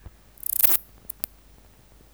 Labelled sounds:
Asturian Saddle Bush-cricket (Lluciapomaresius asturiensis)
- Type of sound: calling song
- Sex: male
- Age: adult
- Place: D. Vila Real, S. de Alvao, Mondim de Basto, Portugal
- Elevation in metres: 700
- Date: 1993-09-13
- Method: studio recording
- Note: Filename: uras9318_125.wav; light: position-detection lamp; tape no.: R93-3; freisitzend; Mikroentfernung 5 cm